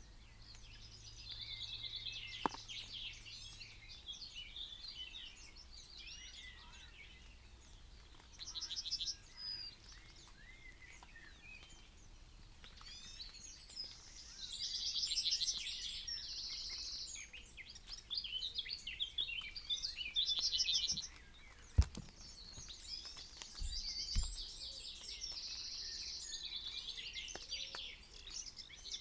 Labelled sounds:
Yellowhammer (Emberiza citrinella)
- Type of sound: song